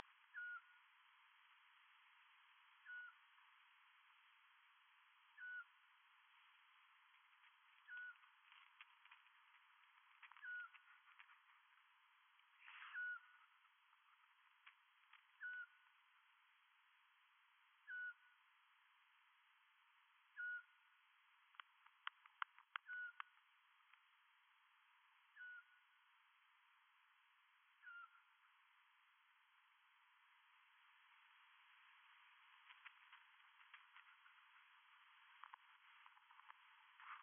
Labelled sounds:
Eurasian Scops Owl (Otus scops)
- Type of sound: song
- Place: La Segarra (near Freixenet de Segarra), Lérida, Cataluña, Spain
- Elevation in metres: 700
- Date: 2017-07-07 00:11